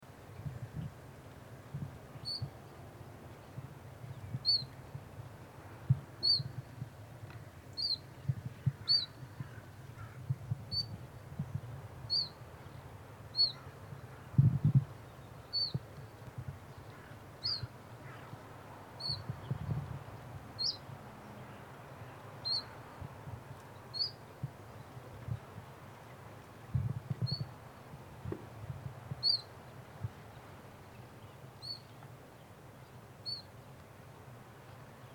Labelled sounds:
Common Chiffchaff (Phylloscopus collybita)
- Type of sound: call
- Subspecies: tristis
- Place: Shetland, United Kingdom
- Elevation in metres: 50
- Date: 2010-10-15